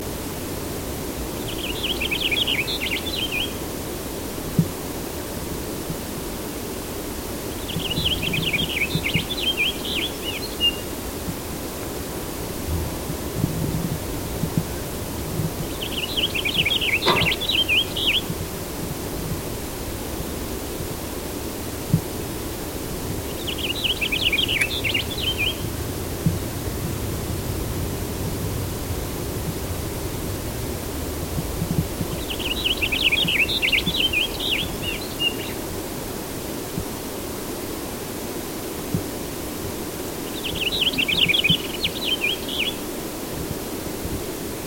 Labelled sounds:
Cassin's Finch (Haemorhous cassinii)
- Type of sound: song
- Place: Angeles Crest Highway mile 59.8, Los Angeles County, California, United States
- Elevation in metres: 2000
- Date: 2017-05-19 19:29
- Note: Recorded on a north-facing slope at a range of about 40 meters in an area with Jeffrey pine, sugar pine, white fir, canyon live oak and montane chaparral. The songs appeared to originate from the top of a sugar pine, although I couldn't actually see the bird. Equipment: Sony PCM-M10, Sennheiser ME62, and a 22 inch Telinga parabolic dish. Edits: trimmed at both ends and normalized to -3 dB